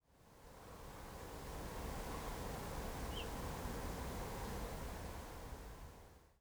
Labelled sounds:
Little Ringed Plover (Charadrius dubius)
- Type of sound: nocturnal flight call
- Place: Tianlin Community, Shanghai, China
- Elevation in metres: 10
- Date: 2024-04-25 01:26